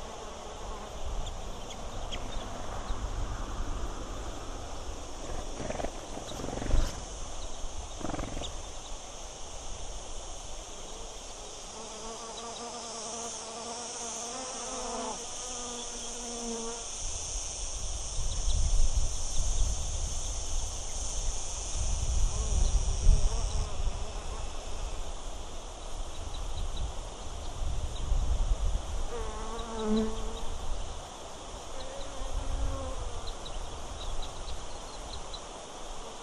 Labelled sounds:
Red Crossbill (Loxia curvirostra)